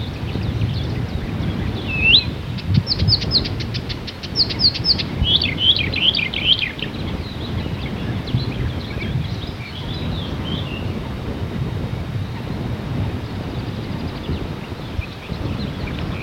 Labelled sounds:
Blyth's Reed Warbler (Acrocephalus dumetorum)
- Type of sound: song